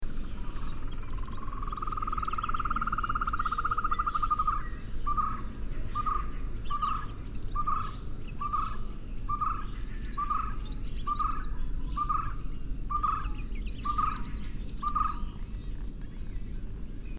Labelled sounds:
White-cheeked Barbet (Psilopogon viridis)
- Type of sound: call, song
- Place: Aldona, North Goa, Goa, India
- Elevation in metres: 0
- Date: 2012-10-13 07:06